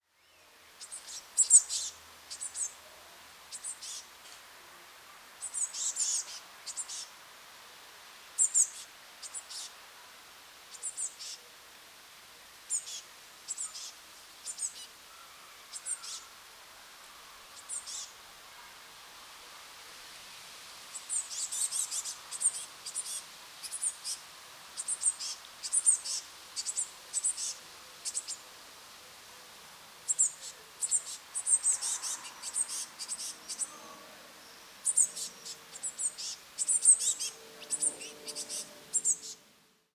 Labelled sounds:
Eurasian Blue Tit (Cyanistes caeruleus)
- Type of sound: call
- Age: juvenile
- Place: Tychy Hetmańska (near Tychy), Tychy, śląskie, Poland
- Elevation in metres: 260
- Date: 2019-06-20 16:12
- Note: Urban area, high pass filter 3000 Hz 6 dB, ZOOM H1n